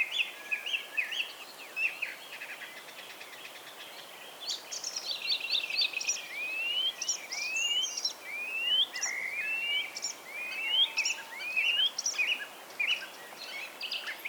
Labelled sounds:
Icterine Warbler (Hippolais icterina)
- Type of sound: song